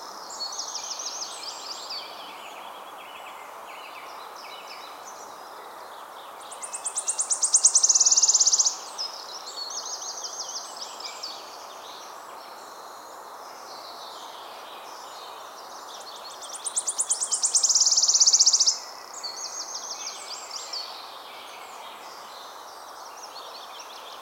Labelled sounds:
Wood Warbler (Phylloscopus sibilatrix)
- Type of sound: song